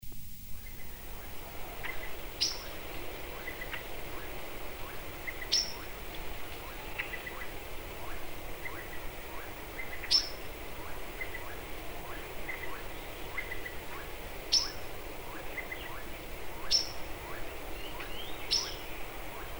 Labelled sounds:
Orinoco Saltator (Saltator orenocensis)
- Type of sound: Call
- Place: Rio Rancheria (desembocadura), Riohacha, La Guajira, Colombia
- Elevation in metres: 2
- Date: 2000-10-31 16:00